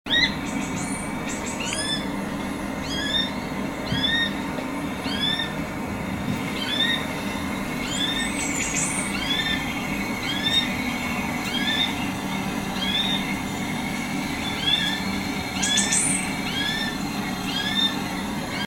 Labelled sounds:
Black-and-gold Tanager (Bangsia melanochlamys)
- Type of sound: call
- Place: Reserva Natural Mesenia - Paramillo, Colombia
- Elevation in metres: 2100
- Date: 2012-02-14 07:09